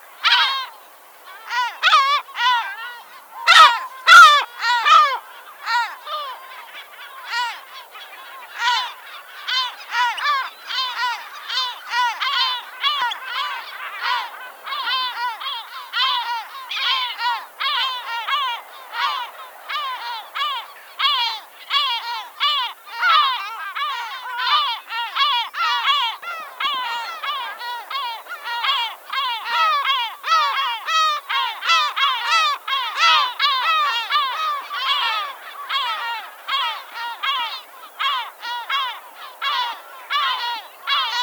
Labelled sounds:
Lesser Black-backed Gull (Larus fuscus)
- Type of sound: alarm call, begging call, call, flight call
- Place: Pinneberg (near Heligoland), Schleswig-Holstein, Germany
- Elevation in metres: 0
- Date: 2021-06-24 10:06
- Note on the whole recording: a big colonie with nestlings and just fledged ones, many adults are in air , calling. "Jauchzen" from 01:06, very near in 01:28. From 01:20 begging calls in the background